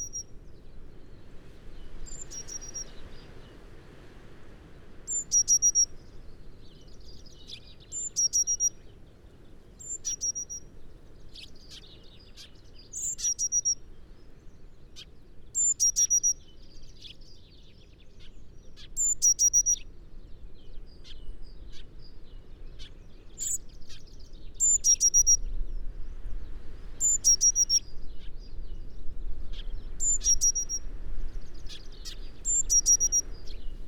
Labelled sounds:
Eurasian Blue Tit (Cyanistes caeruleus)
- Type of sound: call